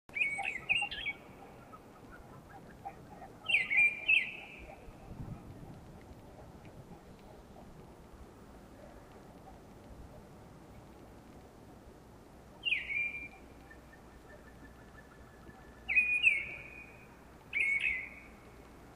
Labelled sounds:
Mistle Thrush (Turdus viscivorus)
- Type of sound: song
- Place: Dahme-Spreewald (near Heidesee), Brandenburg, Germany
- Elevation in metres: 50
- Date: 2016-02-23 08:25